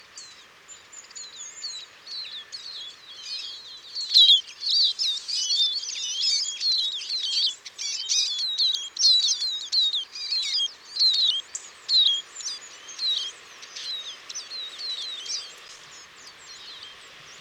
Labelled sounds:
Eurasian Siskin (Spinus spinus)
- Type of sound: Bird in migration, flight call
- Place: Carolles, Manche, Normandie, France
- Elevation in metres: 40
- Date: 2021-10-25 09:00